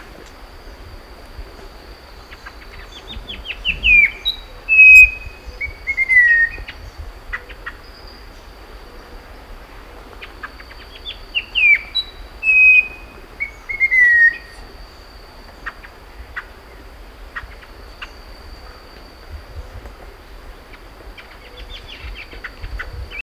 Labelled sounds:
Mountain Illadopsis (Illadopsis pyrrhoptera)
- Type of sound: Song